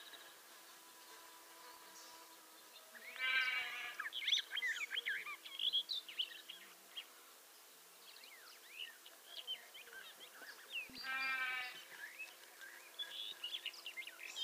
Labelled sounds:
Grey Thrasher (Toxostoma cinereum)
- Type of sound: song